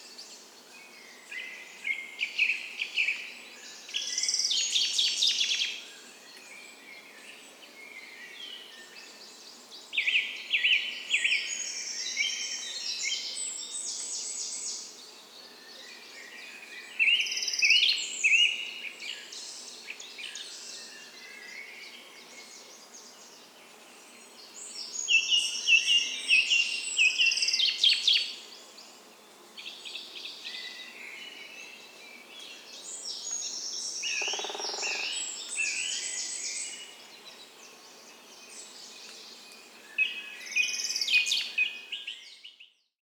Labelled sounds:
Common Chaffinch (Fringilla coelebs)
- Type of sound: song